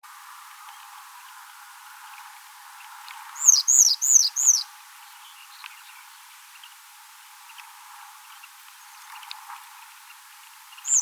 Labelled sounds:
Western Yellow Wagtail (Motacilla flava)
- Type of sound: song
- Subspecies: feldegg
- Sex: male
- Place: Kazaly District, Kyzylorda Province, Kazakhstan
- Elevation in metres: 90
- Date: 2014-05-16 06:00